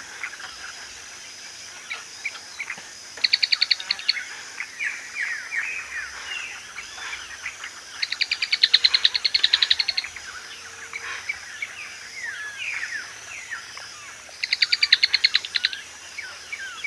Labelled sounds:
Yellow-chinned Spinetail (Certhiaxis cinnamomeus)
- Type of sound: call